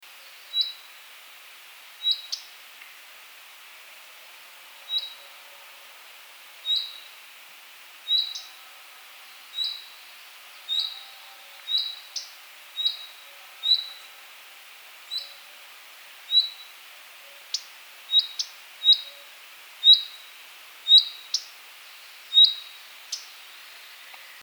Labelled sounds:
Common Redstart (Phoenicurus phoenicurus)
- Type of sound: call
- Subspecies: phoenicurus
- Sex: male
- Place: Terelj, Erdene, Töv, Mongolia
- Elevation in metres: 1500
- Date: 2017-06-09 06:02